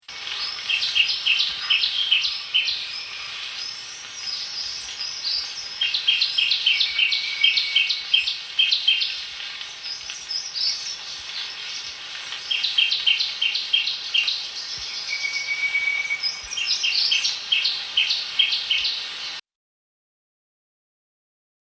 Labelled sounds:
Clicking Shrike-babbler (Pteruthius intermedius)
- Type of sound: song
- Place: Deo Nui San, Vietnam
- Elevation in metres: 1500